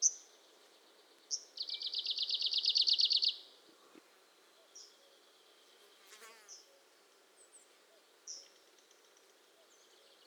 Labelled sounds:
Arctic Warbler (Phylloscopus borealis)